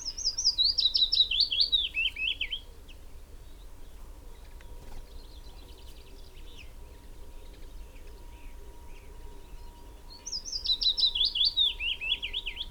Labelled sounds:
Willow Warbler (Phylloscopus trochilus)
- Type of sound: song